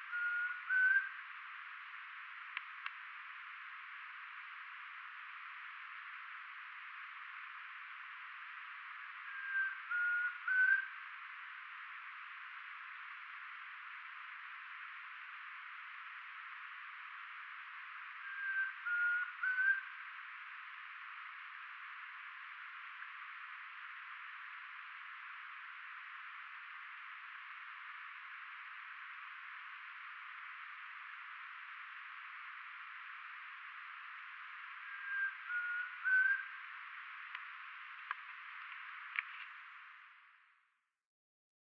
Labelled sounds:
Chestnut-crowned Antpitta (Grallaria ruficapilla)
- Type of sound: song